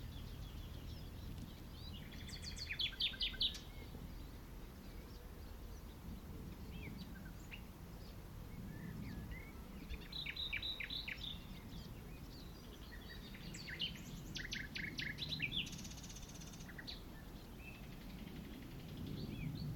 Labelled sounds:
Common Nightingale (Luscinia megarhynchos)
- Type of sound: song